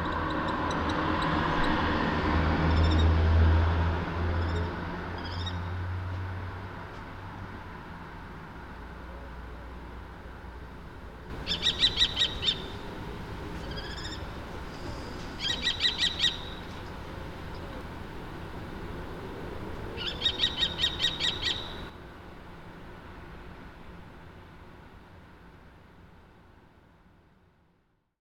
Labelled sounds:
Common Kestrel (Falco tinnunculus)